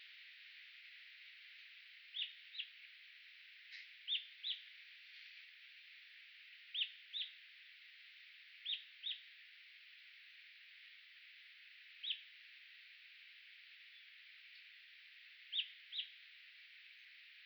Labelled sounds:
Chiguanco Thrush (Turdus chiguanco)
- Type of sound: call